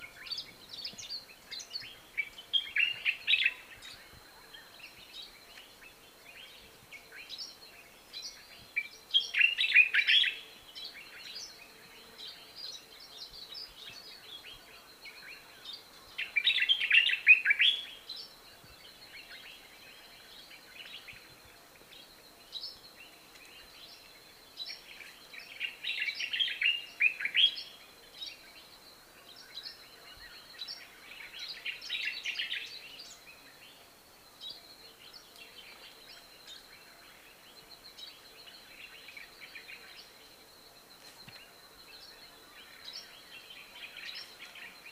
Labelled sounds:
African Blue Flycatcher (Elminia longicauda)
- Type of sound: call
- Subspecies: longicauda
- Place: Mont Béro, Guinea
- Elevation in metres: 1000
- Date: 2022-03-10 09:00